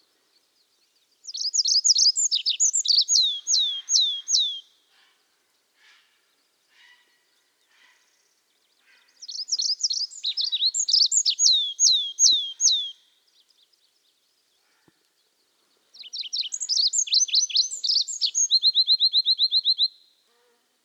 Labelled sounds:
Olive-backed Pipit (Anthus hodgsoni)
- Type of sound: song